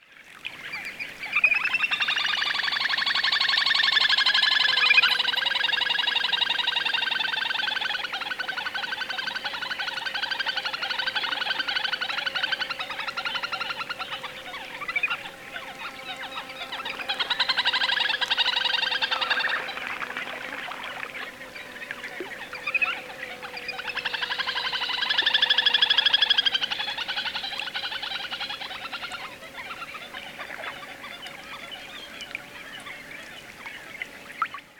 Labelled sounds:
Little Grebe (Tachybaptus ruficollis)
- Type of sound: song
- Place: Maldon District (near Tolleshunt D'Arcy), Essex, England, United Kingdom
- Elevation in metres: 10
- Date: 2014-06-23 07:00